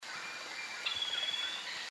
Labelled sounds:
Chestnut-crowned Becard (Pachyramphus castaneus)
- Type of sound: call
- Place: Rio Cuchichá, Parque Estadual Chandless, Manoel Urbano, Acre, Brazil
- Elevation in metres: 190
- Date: 2008-02-22 17:52
- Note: DCB 608-10f